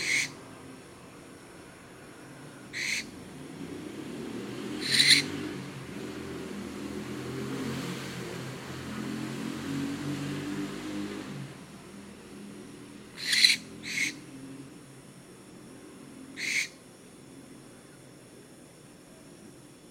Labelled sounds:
American Barn Owl (Tyto furcata)